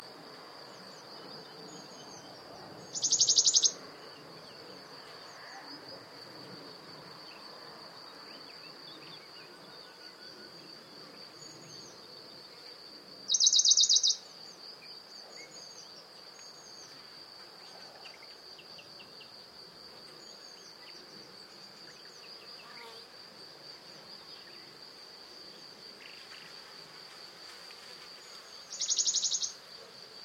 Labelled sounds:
Western Bonelli's Warbler (Phylloscopus bonelli)
- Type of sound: song
- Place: Aujols, Lot, Occitanie, France
- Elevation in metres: 260
- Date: 2019-04-20 17:00